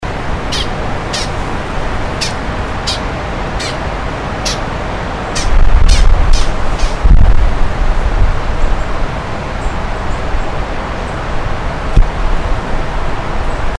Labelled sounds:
Rufous Wren (Cinnycerthia unirufa)
- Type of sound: song
- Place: Soata (Reserva de Aves para Amazilia castaneiventris y Macroagelaius), Colombia
- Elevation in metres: 1900
- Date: 2012-02-08 07:52